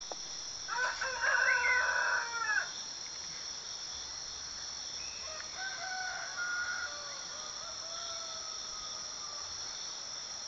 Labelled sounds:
Red Junglefowl (Gallus gallus)
- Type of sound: song
- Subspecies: domesticus
- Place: La Soledad Tunnel, 20 km NW Barinitas, Barinas, Venezuela
- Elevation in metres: 1700
- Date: 2011-03-01
- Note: morning song